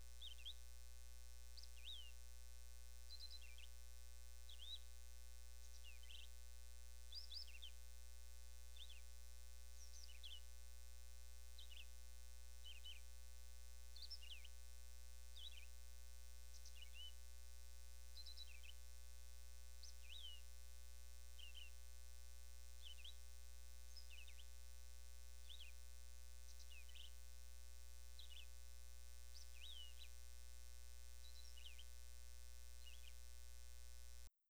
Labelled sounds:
Red-eyed Vireo (Vireo olivaceus)
- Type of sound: song